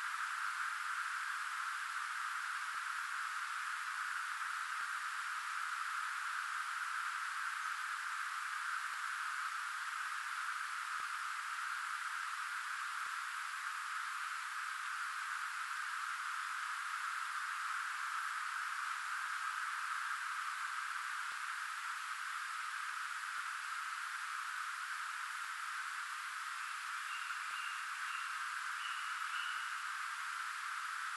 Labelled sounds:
Tawny Owl (Strix aluco)
- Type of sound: call